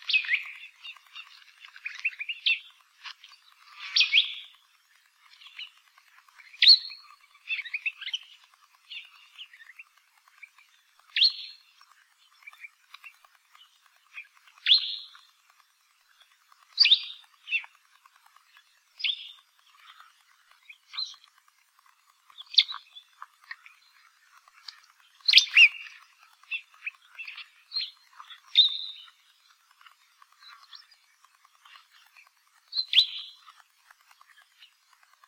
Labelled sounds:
Somali Starling (Onychognathus blythii)
- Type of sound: call